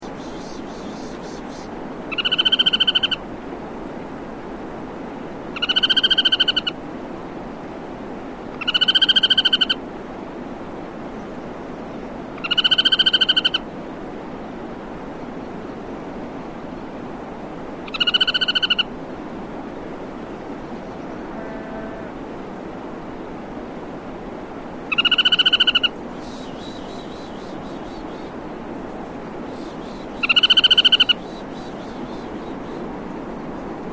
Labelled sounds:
Diademed Tapaculo (Scytalopus schulenbergi)
- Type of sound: alarm call
- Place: Obrajes, 40 minutes downstream from Pelechuco, La Paz, Bolivia
- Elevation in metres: 3300
- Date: 1994-01-19 8:00
- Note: Full adult plumage. And my pishing